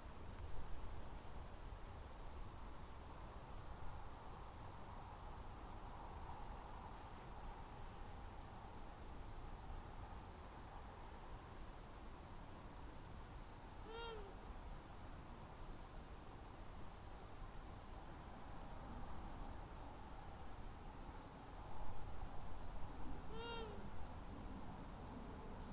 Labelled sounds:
Long-eared Owl (Asio otus)
- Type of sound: song